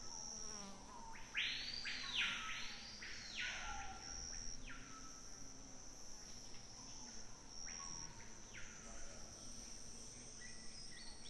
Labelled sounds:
Screaming Piha (Lipaugus vociferans)
- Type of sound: song